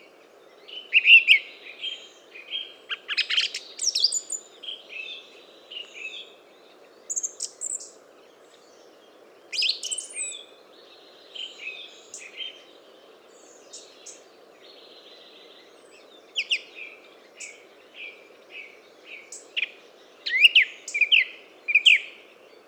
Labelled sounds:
Song Thrush (Turdus philomelos)
- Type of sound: song